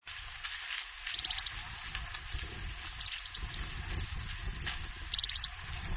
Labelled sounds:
Rufous-breasted Accentor (Prunella strophiata)
- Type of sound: call
- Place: East Sikkim, Sikkim, India
- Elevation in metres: 3800
- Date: 2019-04-18 09:45